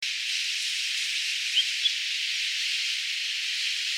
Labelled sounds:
Surfbird (Calidris virgata)
- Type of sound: call
- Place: Seaside Cove, Clatsop County, Oregon, United States
- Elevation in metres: 0
- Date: 2018-12-02 13:38